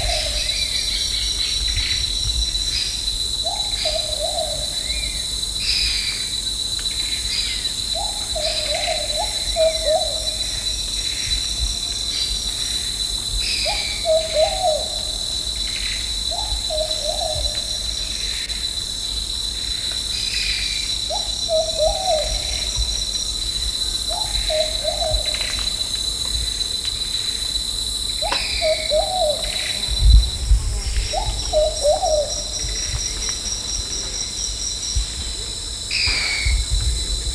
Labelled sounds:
Plumbeous Pigeon (Patagioenas plumbea)
- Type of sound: call